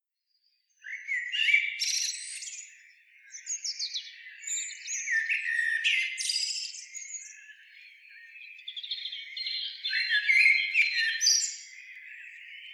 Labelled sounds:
Common Blackbird (Turdus merula)
- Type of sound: song
- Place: Essen-Werden, Ruhrgebiet, Nordrhein-Westfalen, Germany
- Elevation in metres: 90
- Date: 2016-05-28 04:36